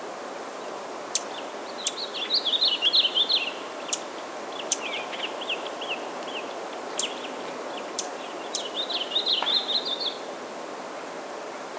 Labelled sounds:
Painted Whitestart (Myioborus pictus)
- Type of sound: call, song
- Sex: female
- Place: Mesa del Campanero, Sonora, Mexico
- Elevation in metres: 2100
- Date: 2015-08-14 10:30
- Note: High pass filter ran and amplified. North edge of mesa, but on top, mixed pine and oak with somewhat open understory, though some patches of denser brush and shorter trees. XC283517 is also of this individual where it is more in the background